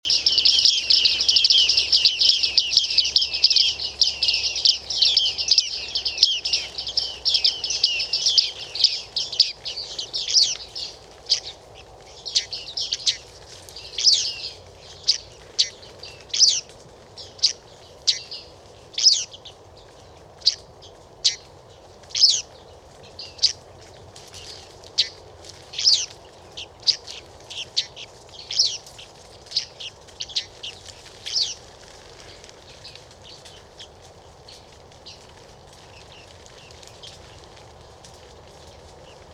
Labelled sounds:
Bearded Reedling (Panurus biarmicus)
- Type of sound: alarm call, call
- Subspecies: biarmicus
- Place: Uisge Tatha, Errol, Perth and Kinross, Scotland, United Kingdom
- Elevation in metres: 10
- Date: 2021-12-21 10:00